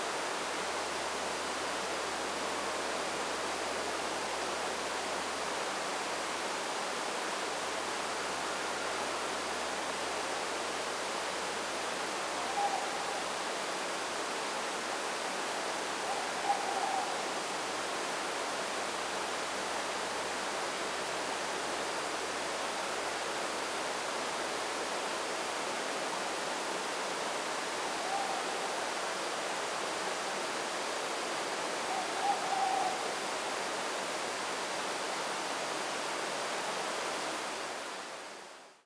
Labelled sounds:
Tawny Owl (Strix aluco)
- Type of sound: song